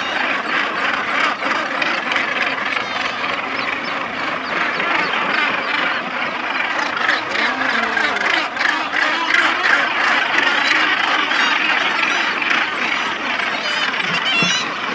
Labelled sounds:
Northern Gannet (Morus bassanus)
- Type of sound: call